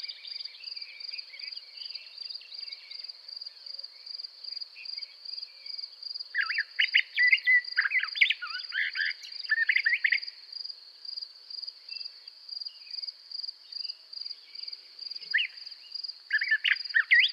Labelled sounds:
Curve-billed Thrasher (Toxostoma curvirostre)
- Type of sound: song